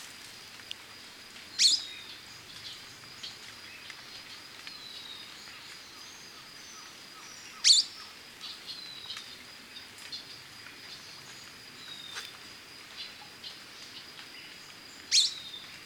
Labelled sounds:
Restinga Tyrannulet (Phylloscartes kronei)
- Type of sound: call